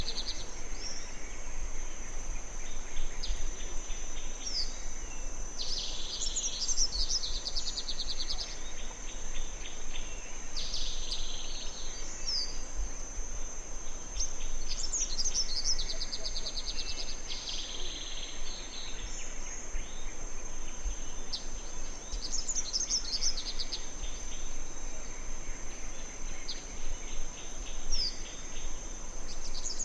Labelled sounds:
Northern Double-collared Sunbird (Cinnyris reichenowi)
- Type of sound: song
- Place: Itombwe Mountains, Kangala Forest, Congo (Democratic Republic)
- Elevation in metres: 2250
- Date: 2012-04-10
- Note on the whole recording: Natural vocalization. Bird seen